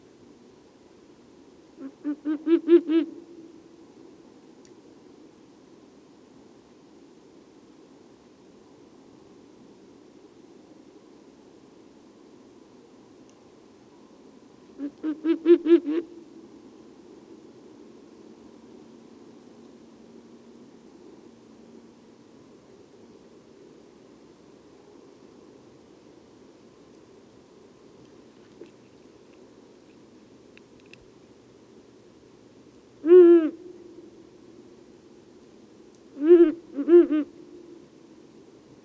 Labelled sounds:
Ural Owl (Strix uralensis)
- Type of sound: call, song
- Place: Lejasciema pagasts, Latvia
- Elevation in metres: 120
- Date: 2008-04-15 23:21